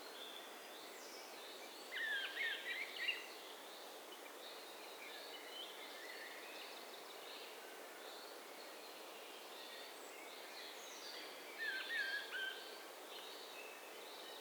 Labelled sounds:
Common Blackbird (Turdus merula)